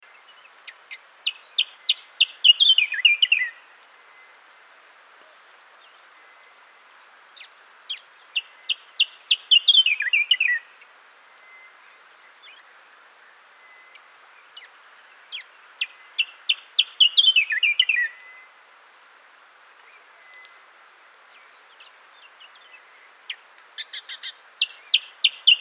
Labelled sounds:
Moustached Grass Warbler (Melocichla mentalis)
- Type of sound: song
- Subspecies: orientalis
- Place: Uluguru Mts. near Tegetero Mission, Morogoro Region, Tanzania
- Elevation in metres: 1000
- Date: 2017-10-12 14:05